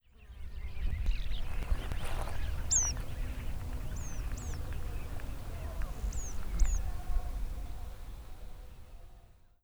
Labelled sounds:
Red-throated Pipit (Anthus cervinus)
- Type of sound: call, flight call
- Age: adult
- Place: Emek HaMayanot (near Tirat Zvi), Yizrael, North District, Israel
- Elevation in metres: -200
- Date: 2023-01-27 15:00
- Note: Relatively freshly cut alfalfa field [one of very few in the general area] to the west of the the SW corner of Tirat Tsvi fishponds. Many other birds in the area inc. Meadow Pipits, E.Skylarks, single Oriental Skylark, Water Pipits, White Wagtails